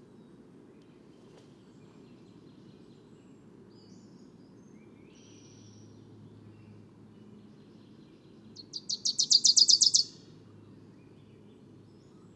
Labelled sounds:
Wilson's Warbler (Cardellina pusilla)
- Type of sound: song